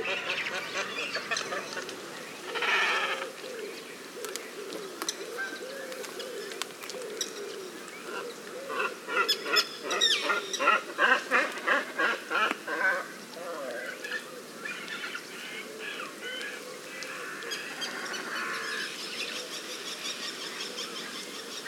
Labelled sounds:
Great Cormorant (Phalacrocorax carbo)
- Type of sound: call